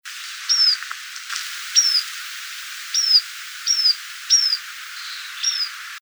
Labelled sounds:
Timberline Wren (Thryorchilus browni)
- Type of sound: call
- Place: Trogon Lodge, Dota, Provincia de Cartago, Costa Rica
- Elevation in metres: 2400
- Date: 2002-05-02 00:00